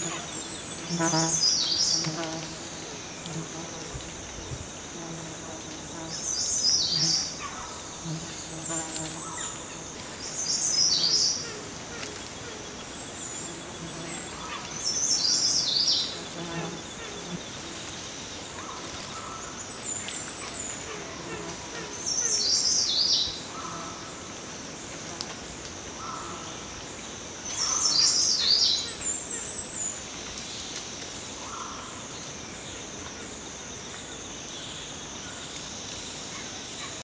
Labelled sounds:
Silver Pheasant (Lophura nycthemera)
- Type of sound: call